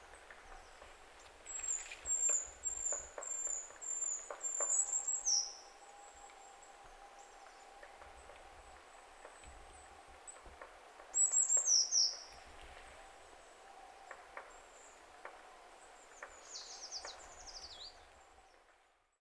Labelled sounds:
Eurasian Blue Tit (Cyanistes caeruleus)
- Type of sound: call